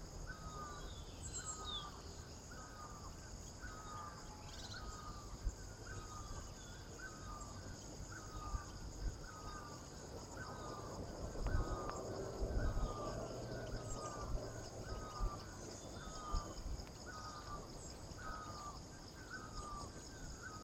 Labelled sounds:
Black-chinned Yuhina (Yuhina nigrimenta)
- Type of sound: call